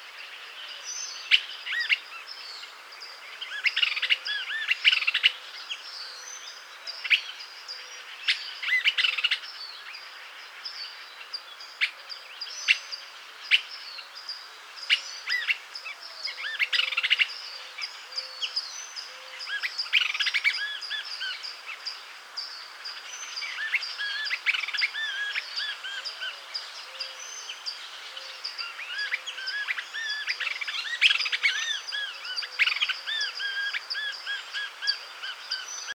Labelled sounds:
Western Kingbird (Tyrannus verticalis)